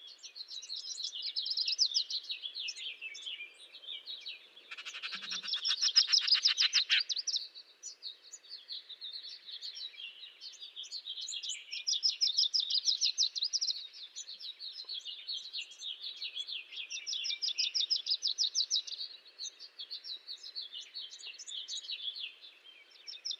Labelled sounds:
Bullock's Oriole (Icterus bullockii)